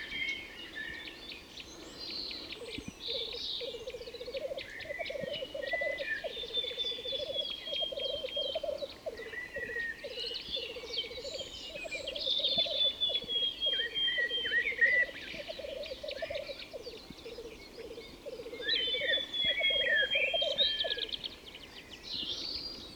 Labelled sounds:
Black Grouse (Lyrurus tetrix)
- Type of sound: song